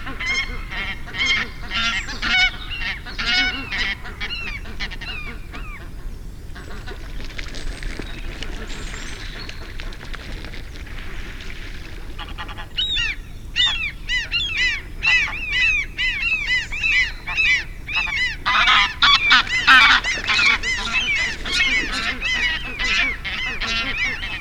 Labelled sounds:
Greylag Goose (Anser anser)
- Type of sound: call